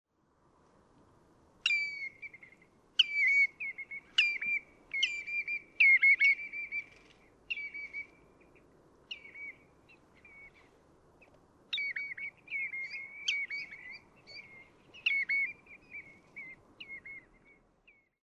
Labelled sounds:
Common Redshank (Tringa totanus)
- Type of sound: call, flight call
- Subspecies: robusta
- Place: Sandgerði, Iceland
- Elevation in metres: 0
- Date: 2015-10-10 10:00